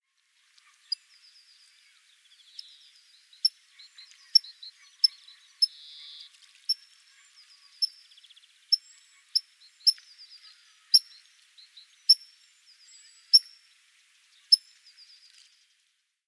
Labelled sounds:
Eurasian Coot (Fulica atra)
- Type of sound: call
- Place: Tychy, Tychy, śląskie, Poland
- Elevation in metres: 260
- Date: 2019-04-04 18:00